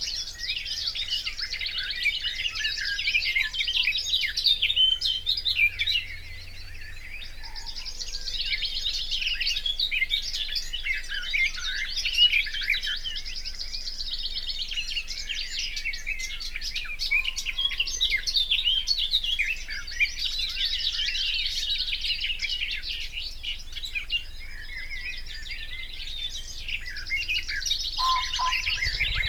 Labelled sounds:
Garden Warbler (Sylvia borin)
- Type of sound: song